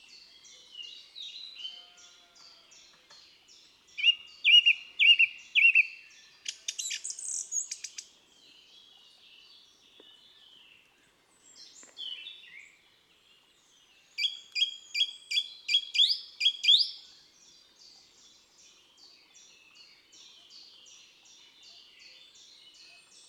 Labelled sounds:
Song Thrush (Turdus philomelos)
- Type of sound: song